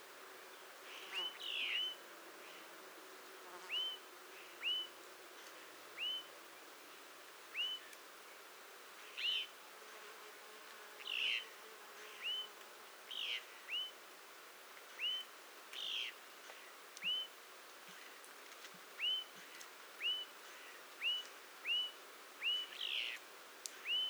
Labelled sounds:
Hooded Grosbeak (Hesperiphona abeillei)